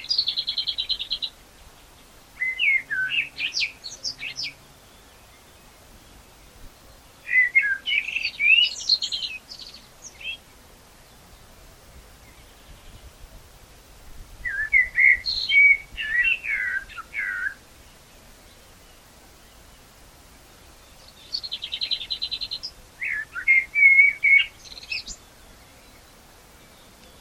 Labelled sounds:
Common Blackbird (Turdus merula)
- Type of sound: song